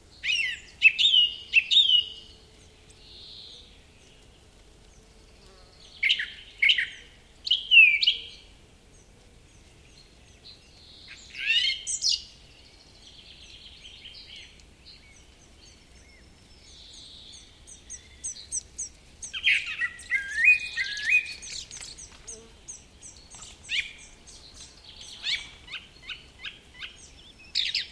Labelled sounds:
Song Thrush (Turdus philomelos)
- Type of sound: song